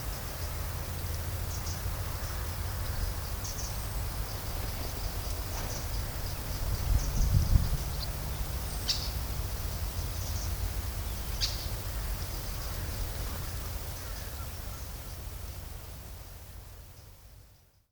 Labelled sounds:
Great Spotted Woodpecker (Dendrocopos major)
- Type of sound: flight call
- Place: Bonchurch Down (near Ventnor), Isle of Wight, England, United Kingdom
- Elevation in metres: 160
- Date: 2021-10-11 08:13